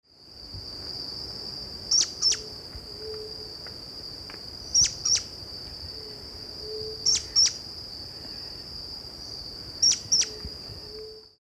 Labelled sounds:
Ochre-cheeked Spinetail (Synallaxis scutata)
- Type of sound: call
- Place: Argentina Jujuy: 1 km N PN Calilegua: Bananal, Argentina
- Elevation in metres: 600
- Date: 2000-02-21 09:10